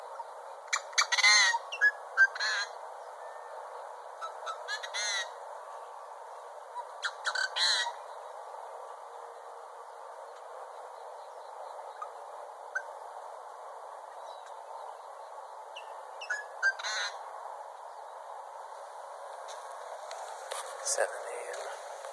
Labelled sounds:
Yellow-headed Blackbird (Xanthocephalus xanthocephalus)
- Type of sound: song
- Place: Yuma East Wetlands, Yuma, Arizona, United States
- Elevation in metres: 40
- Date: 2020-04-17 07:00